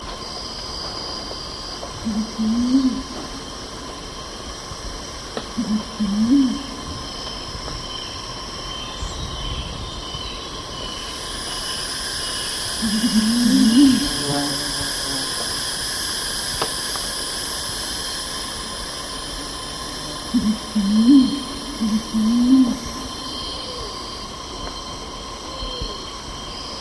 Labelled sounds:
Pinon's Imperial Pigeon (Ducula pinon)
- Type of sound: song
- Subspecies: jobiensis
- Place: Waropen Atas, Papua, Indonesia
- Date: 2007-05-01 06:00